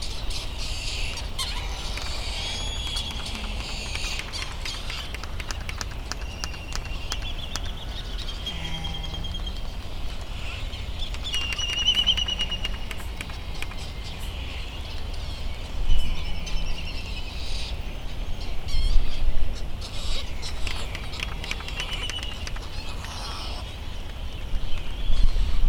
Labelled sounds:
Laysan Albatross (Phoebastria immutabilis)